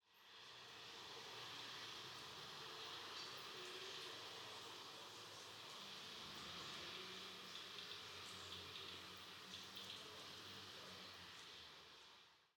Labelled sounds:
Common Quail (Coturnix coturnix)
- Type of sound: nocturnal flight call
- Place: El Baix Camp (near Riudecols), Tarragona, Catalunya, Spain
- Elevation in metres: 320
- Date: 2022-08-31 22:00